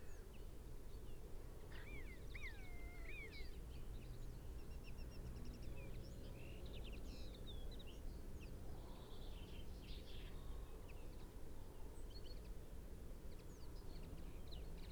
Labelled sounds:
Common Buzzard (Buteo buteo)
- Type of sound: call, flight call
- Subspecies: buteo
- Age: adult
- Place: Ryedale District (near West Lutton), North Yorkshire, England, United Kingdom
- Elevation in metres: 120
- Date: 2022-03-20 08:00